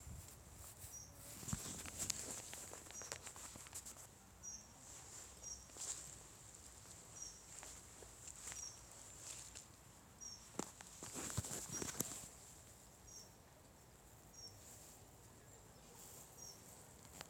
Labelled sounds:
Dunnock (Prunella modularis)
- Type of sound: call
- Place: Gmina Kęty (near Kęty), Powiat oświęcimski, Małopolskie, Poland
- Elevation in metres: 280
- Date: 2022-10-12 10:59
- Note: habitat: urban garden with conifers